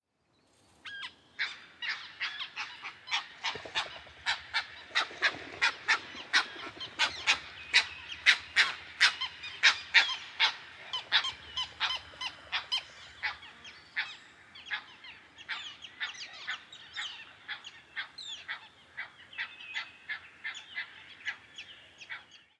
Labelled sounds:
Caspian Tern (Hydroprogne caspia)
- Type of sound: flight call
- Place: Norum, Robertsfors Ö, Robertsfors Municipality, Västerbottens län, Sweden
- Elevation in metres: 0
- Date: 2022-06-26 07:00